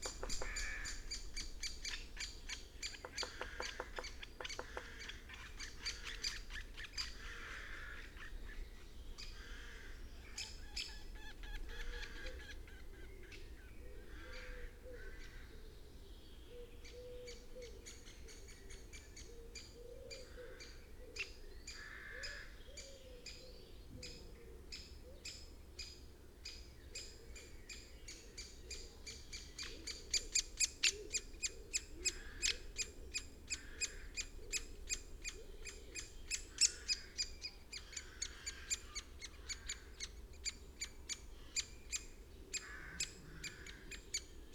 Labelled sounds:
Great Spotted Woodpecker (Dendrocopos major)
- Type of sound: call, drumming, flight call
- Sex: male
- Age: juvenile
- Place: Ryedale District (near West Heslerton), North Yorkshire, England, United Kingdom
- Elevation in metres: 170
- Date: 2014-06-13 06:47
- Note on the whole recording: Great spotted woodpecker... soundscape near nest ... not filtered ... parabolic